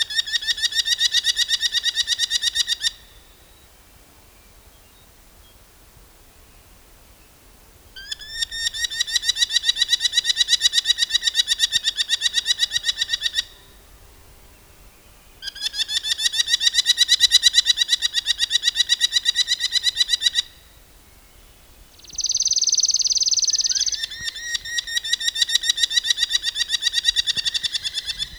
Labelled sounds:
Merlin (Falco columbarius)
- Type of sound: call